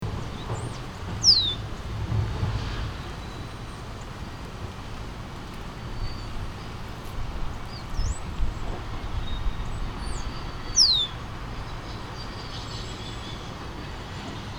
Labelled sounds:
Lesser Goldfinch (Spinus psaltria)
- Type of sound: call
- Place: La Granja minecamp, Chotas, Cajamarca, Peru
- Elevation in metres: 2000
- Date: 2008-08-03 14:00
- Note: a group of eight in shrubs along the river bed